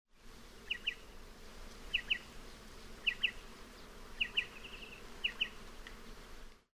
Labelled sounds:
Striated Pardalote (Pardalotus striatus)
- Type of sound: song
- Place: Old Calder Highway, Hattah, Victoria, Australia
- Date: 2023-10-19 16:00